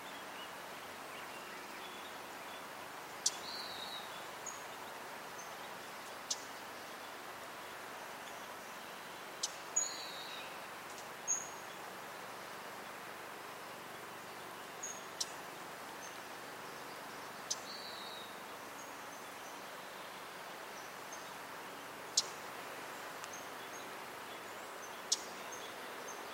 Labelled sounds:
Common Yellowthroat (Geothlypis trichas)
- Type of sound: call
- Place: Willapa Trail, Adna, Lewis County, Washington, United States
- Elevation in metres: 60
- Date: 2015-05-30 12:23